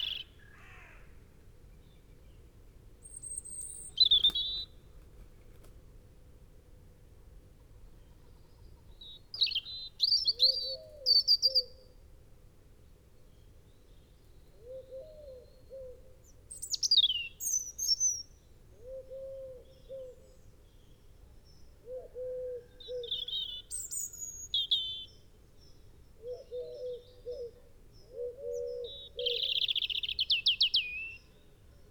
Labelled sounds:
European Robin (Erithacus rubecula)
- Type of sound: song